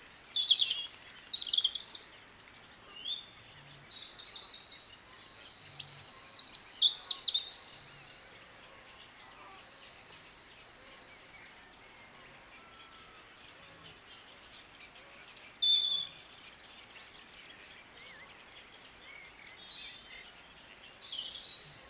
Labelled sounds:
European Robin (Erithacus rubecula)
- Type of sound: song